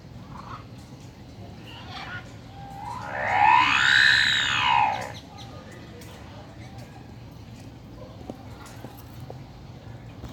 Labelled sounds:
Wattled Guan (Aburria aburri)
- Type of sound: song
- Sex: male
- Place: Vizcatan del Ene, Satipo, Junín, Peru
- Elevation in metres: 1200
- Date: 1993-07-11 07:30
- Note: Reserva Florestal de Junin - Floresta Úmida com cachoeiras